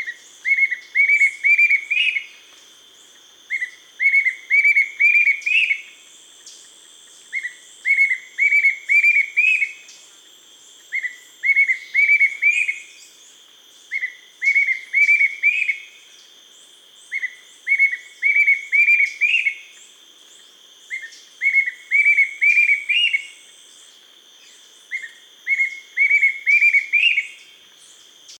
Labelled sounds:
Bright-rumped Attila (Attila spadiceus)
- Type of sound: song